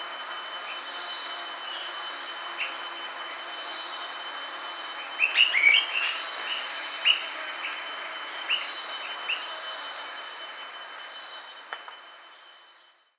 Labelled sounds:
Ashy Bulbul (Hemixos flavala)
- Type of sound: song